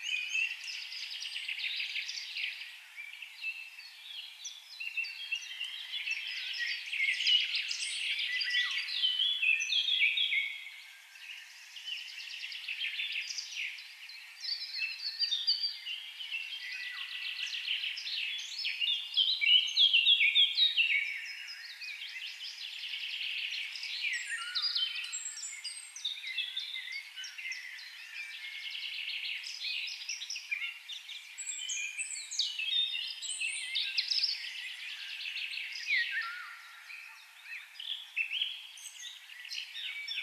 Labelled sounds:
Eurasian Golden Oriole (Oriolus oriolus)
- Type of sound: song